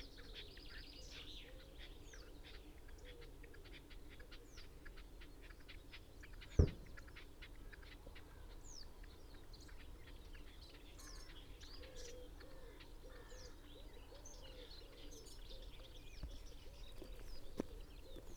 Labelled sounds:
Red-legged Partridge (Alectoris rufa)
- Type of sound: call